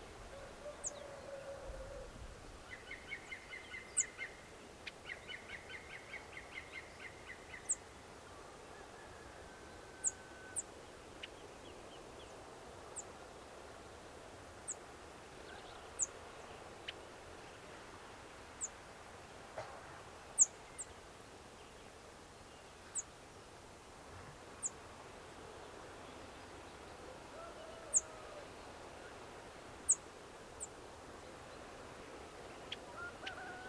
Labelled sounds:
Rock Bunting (Emberiza cia)